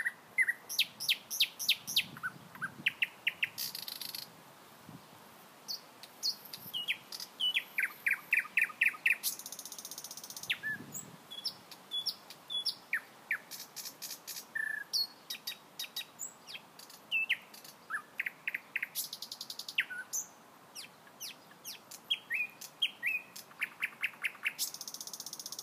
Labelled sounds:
Thrush Nightingale (Luscinia luscinia)
- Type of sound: song